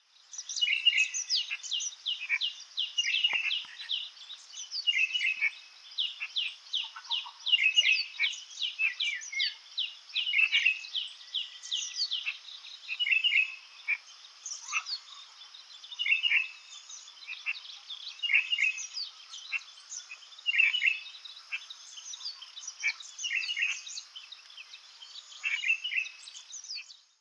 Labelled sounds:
Sooty-headed Bulbul (Pycnonotus aurigaster)
- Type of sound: call
- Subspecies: latouchei
- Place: Luang Namtha (Ban Houa Khoua), Luang Namtha, Laos
- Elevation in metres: 550
- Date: 2022-03-16 07:15